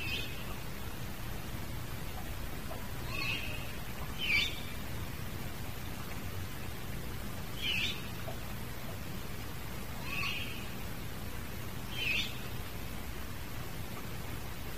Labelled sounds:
Great Horned Owl (Bubo virginianus)
- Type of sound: call